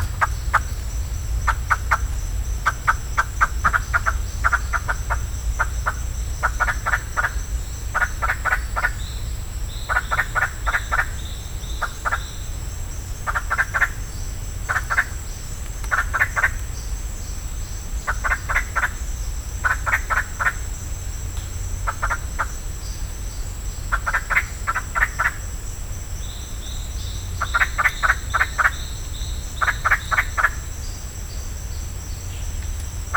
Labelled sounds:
Song Wren (Cyphorhinus phaeocephalus)
- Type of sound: call